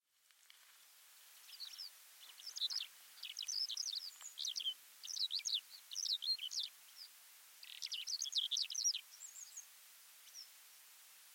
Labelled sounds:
Asian Short-toed Lark (Alaudala cheleensis)
- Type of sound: song
- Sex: male
- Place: Tangshan, Hebei, China
- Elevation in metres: 0
- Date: 2013-06-01 10:00
- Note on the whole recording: complete song flight